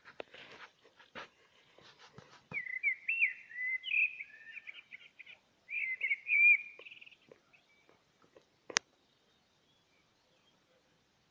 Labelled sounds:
Common Blackbird (Turdus merula)
- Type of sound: song